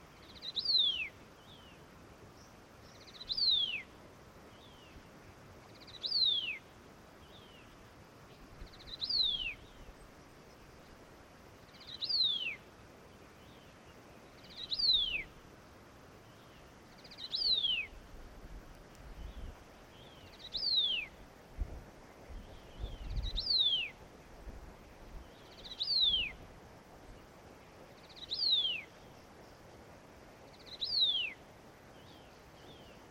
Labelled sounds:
Streaked Laughingthrush (Trochalopteron lineatum)